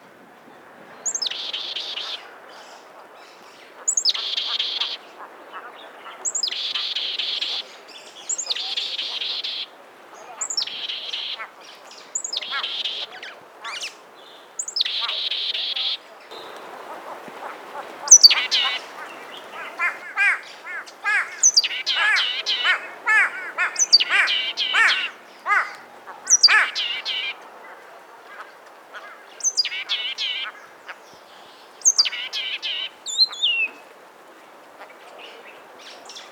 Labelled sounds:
Acacia Tit (Melaniparus thruppi)
- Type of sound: call
- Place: Mpala Research Centre, Kenya
- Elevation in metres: 1700
- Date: 2022-08-26 16:00